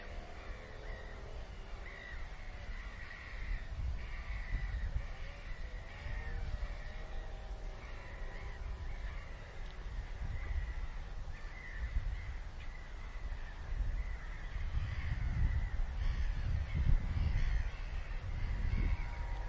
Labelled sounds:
Black-headed Gull (Chroicocephalus ridibundus)
- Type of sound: call
- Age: adult
- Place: Gmina Kęty (near Bielany), Powiat oświęcimski, Małopolskie, Poland
- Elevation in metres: 260
- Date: 2021-05-11 19:30
- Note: breeding colony in a sand mine